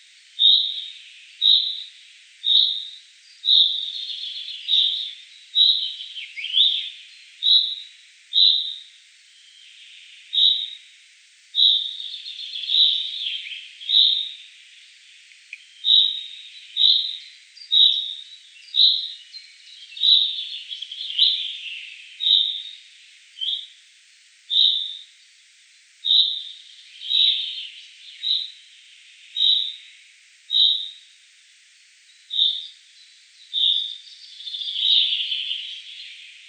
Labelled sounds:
Common Chaffinch (Fringilla coelebs)